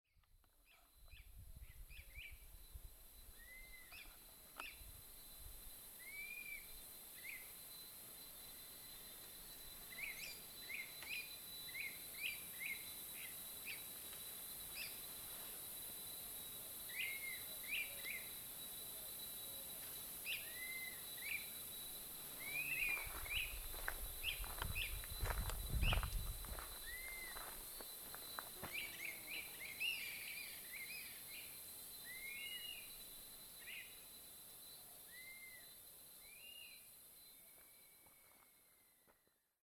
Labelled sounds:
Dusky-capped Flycatcher (Myiarchus tuberculifer)
- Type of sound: call
- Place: Montaña La Estrechura o Crudeza, Guata, Olancho, Honduras
- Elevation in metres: 1400
- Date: 2013-05-02 12:00